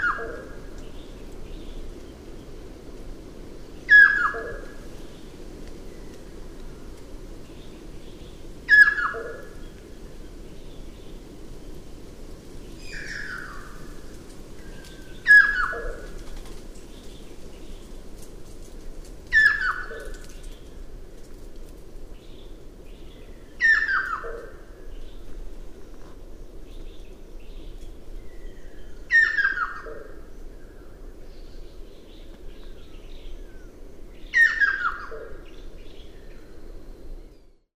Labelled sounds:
Giant Coua (Coua gigas)
- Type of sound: song